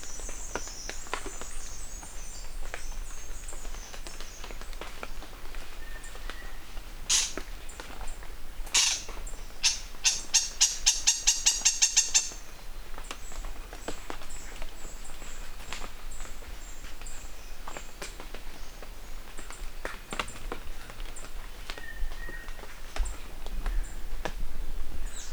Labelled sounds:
Lineated Foliage-gleaner (Syndactyla subalaris)
- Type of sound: song
- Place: Distrito Metropolitano de Quito, Pichincha, Parroquia Nanegalito, Nueva Granada, Hacienda Los Yumbos, Ecuador
- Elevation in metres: 1600
- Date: 2023-09-23 06:08